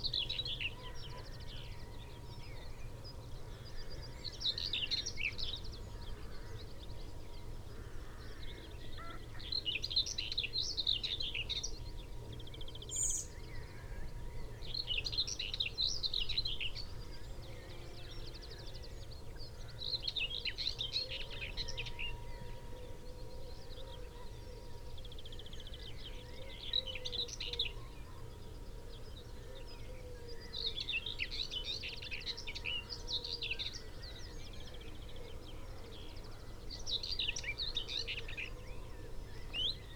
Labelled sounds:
Common Chiffchaff (Phylloscopus collybita)
- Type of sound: call